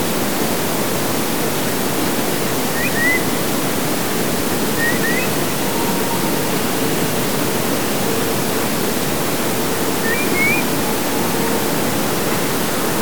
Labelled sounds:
Eurasian Curlew (Numenius arquata)
- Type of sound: flight call
- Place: Amersfoort, Amersfoort, Utrecht, Netherlands
- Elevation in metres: 10
- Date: 2018-10-25 01:05